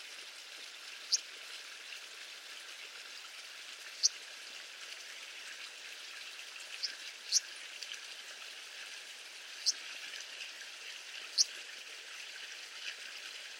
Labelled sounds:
White-throated Dipper (Cinclus cinclus)
- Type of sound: call
- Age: juvenile
- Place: Aursfjordbotn, Målselv, Troms, Norway
- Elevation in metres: 0
- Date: 2014-09-14 12:00
- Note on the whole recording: Young bird sitting on sandy bank of river calling. Other dippers around in the area